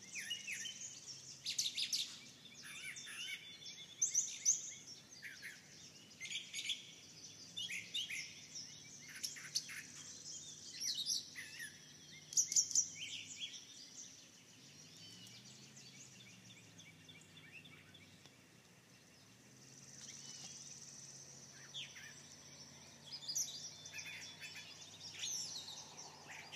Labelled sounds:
Brown Thrasher (Toxostoma rufum)
- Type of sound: song